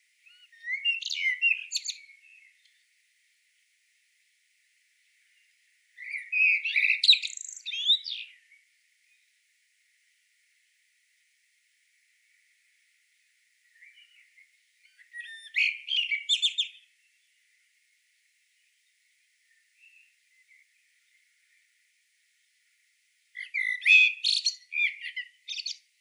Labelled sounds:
Common Blackbird (Turdus merula)
- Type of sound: song